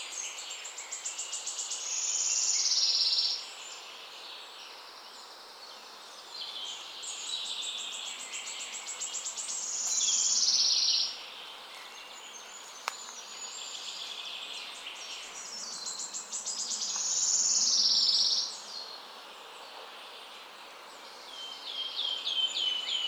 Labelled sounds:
Wood Warbler (Phylloscopus sibilatrix)
- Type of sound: song